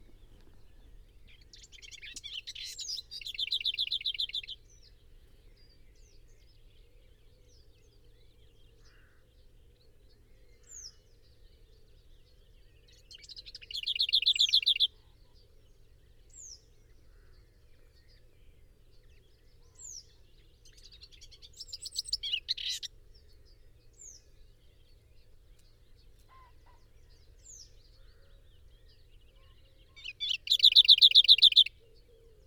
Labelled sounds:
Lesser Whitethroat (Curruca curruca)
- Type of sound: song
- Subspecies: curruca
- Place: Ryedale District, (near Helperthorpe), North Yorkshire, England, United Kingdom
- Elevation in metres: 80
- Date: 2019-05-15 05:41